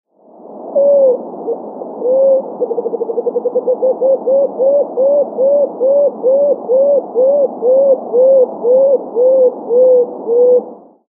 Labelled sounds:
Mariana Fruit Dove (Ptilinopus roseicapilla)
- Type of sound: song
- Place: Mount Tapochau, Micronesia
- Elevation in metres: 200